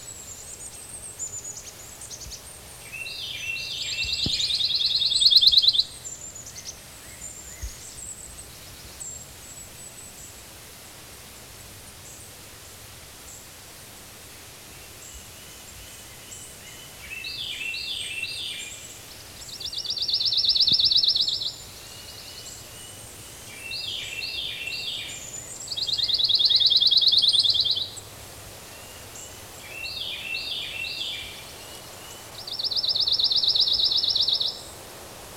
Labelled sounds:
Pine Warbler (Setophaga pinus)
- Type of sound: song